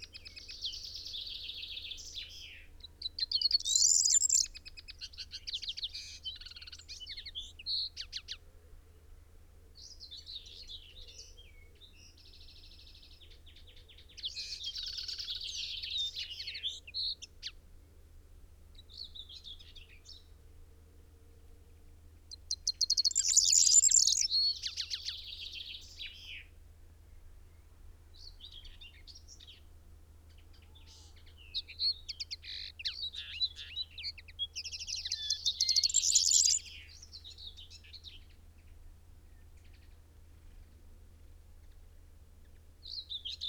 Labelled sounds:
Corn Bunting (Emberiza calandra)
- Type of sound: song